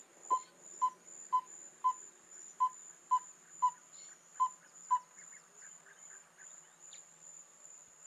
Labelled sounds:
Yellow-rumped Tinkerbird (Pogoniulus bilineatus)
- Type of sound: song
- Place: Abrafo Forest, Ghana
- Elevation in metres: 170
- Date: 2022-12-31 07:30